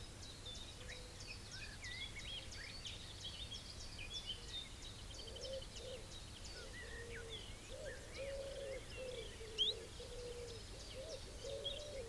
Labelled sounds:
Common Chiffchaff (Phylloscopus collybita)
- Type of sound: call